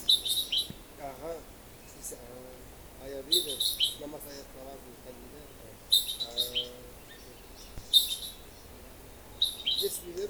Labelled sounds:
Hooded Grosbeak (Hesperiphona abeillei)
- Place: El Corralito, Tenejapa, Chiapas, Mexico
- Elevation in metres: 2100
- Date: 2021-06-19 07:30
- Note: couple seen